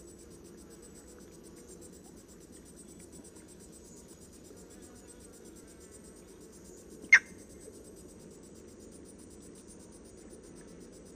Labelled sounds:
Green Heron (Butorides virescens)
- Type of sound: call